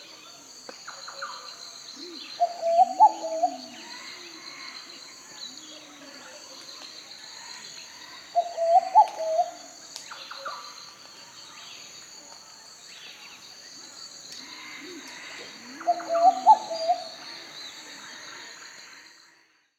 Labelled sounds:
Bar-shouldered Dove (Geopelia humeralis)
- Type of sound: song